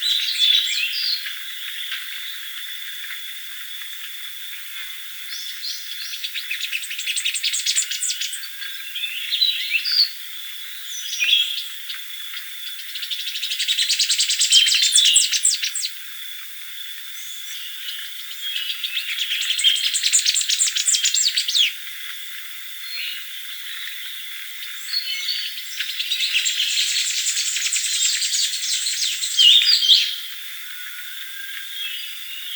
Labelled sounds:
Oleaginous Hemispingus (Sphenopsis frontalis)
- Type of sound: song